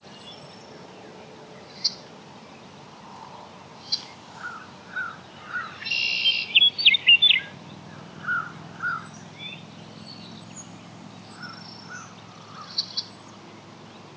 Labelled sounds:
Western Meadowlark (Sturnella neglecta)
- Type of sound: song
- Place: Charlotte, Chittenden County, Vermont, United States
- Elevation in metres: 60
- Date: 2015-06-25 05:30
- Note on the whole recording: Recorded on an iphone and edited using Audacity software (normalize and noise removal filters). Singing frequently for 2+ hours. Discovered yesterday by Ted Murin and Qing Ren and a first official state record, if accepted